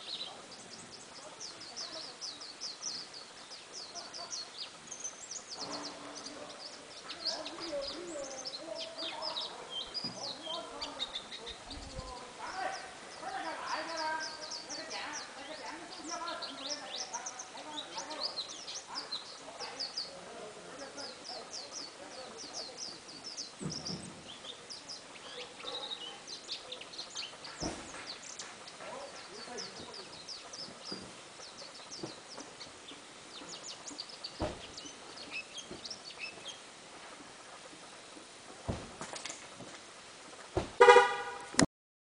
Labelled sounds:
Swinhoe's White-eye (Zosterops simplex)
- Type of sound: song